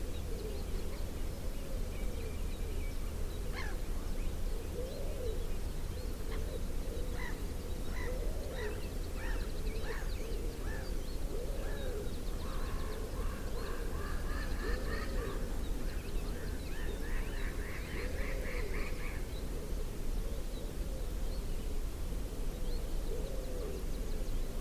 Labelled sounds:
Black-headed Gull (Chroicocephalus ridibundus)
- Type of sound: call
- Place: Ouddorp, Goeree-Overflakkee, Zuid-Holland, Netherlands
- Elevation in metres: 0
- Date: 2020-06-14 05:24
- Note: Tijdens Golden hour na zonsopgang